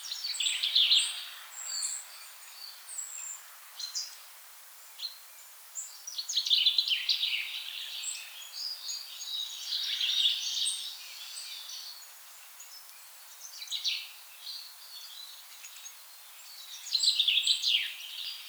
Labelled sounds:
Common Chaffinch (Fringilla coelebs)
- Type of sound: aberrant, song
- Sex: male
- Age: adult
- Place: Hohenbuch, near Thaining, Landsberg/Lech, Upper Bavaria, Bavaria, Germany
- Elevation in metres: 700
- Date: 2024-02-12 07:49
- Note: sings shortened or incomplete strophes